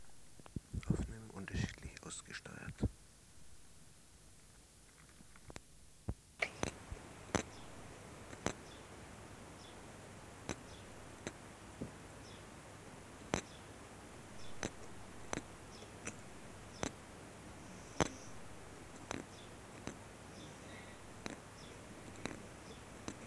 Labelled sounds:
Poecilimon bilgeri
- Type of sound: calling song
- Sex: male
- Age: adult
- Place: Antalya, Kale (ca. 100 km sw Antalya) (29° 59' E, 36° 15' N), elev. 100 m, coll. K.-G. Heller, location: loc_HEL00010, Turkey
- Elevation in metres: 100
- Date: 2000-06-06 08:30
- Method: studio recording
- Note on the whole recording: original filename: POBI0005.wav, Aufnahme unklar - nicht P. inflatus aus Xanthos; überprüfen, ob vierbeiniges Tier Weibchen aus Kale, 1 kHz Hochpass